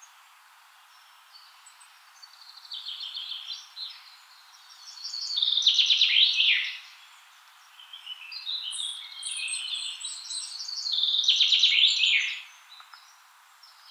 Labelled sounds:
Common Chaffinch (Fringilla coelebs)
- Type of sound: song